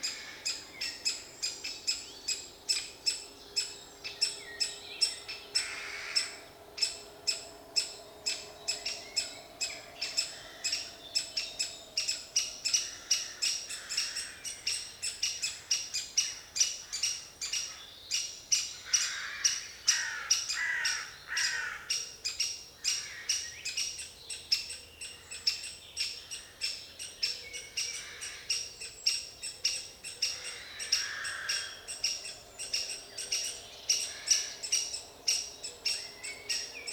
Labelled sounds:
Great Spotted Woodpecker (Dendrocopos major)